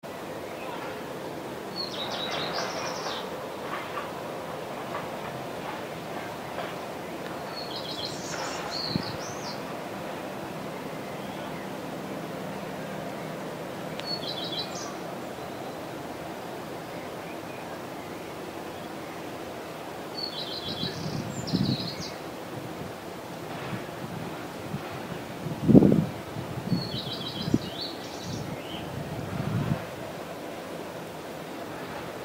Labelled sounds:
Common Redstart (Phoenicurus phoenicurus)
- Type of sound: song
- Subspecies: phoenicurus
- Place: Náchod-Běloves, Náchod District, Hradec Králové Region, Czech Republic
- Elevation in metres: 340
- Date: 2016-06-05 11:00